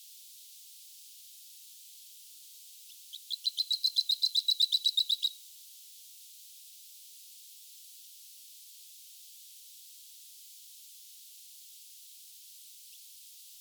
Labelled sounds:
Scale-throated Earthcreeper (Upucerthia dumetaria)
- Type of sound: song